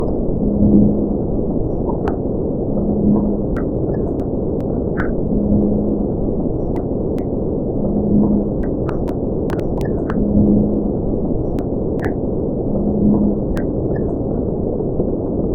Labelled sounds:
Sombre Pigeon (Cryptophaps poecilorrhoa)
- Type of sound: song
- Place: Gunung Ambang, Sulawesi, Indonesia
- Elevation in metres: 1300
- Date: 2016-08-04 10:30